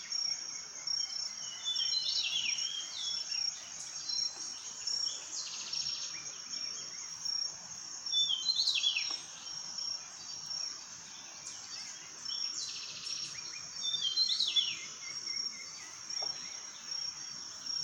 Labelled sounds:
Rufous-breasted Wren (Pheugopedius rutilus)
- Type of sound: song